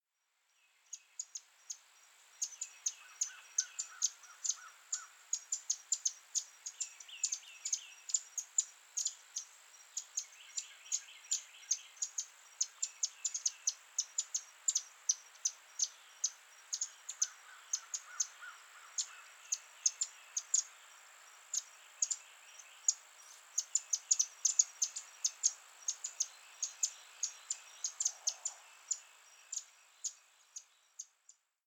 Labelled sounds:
Palm Warbler (Setophaga palmarum)
- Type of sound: call
- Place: Skidaway Island, Chatham County, GA USA, United States
- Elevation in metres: 0
- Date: 2020-11-08 08:30